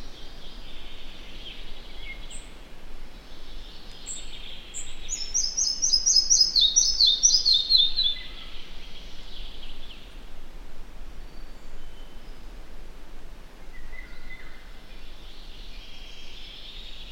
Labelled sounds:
Red-breasted Flycatcher (Ficedula parva)
- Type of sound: song